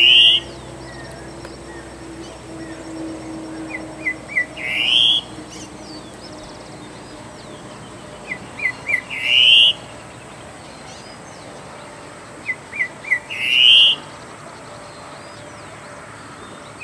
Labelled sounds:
Blue-grey Saltator (Saltator coerulescens)
- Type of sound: song